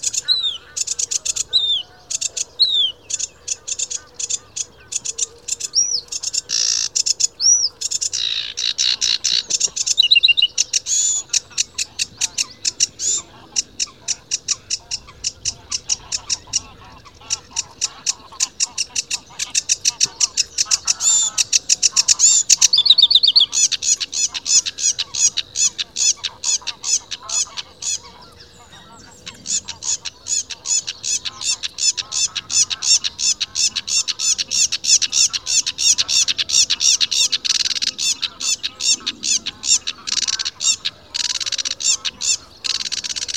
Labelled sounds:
Sedge Warbler (Acrocephalus schoenobaenus)
- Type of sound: song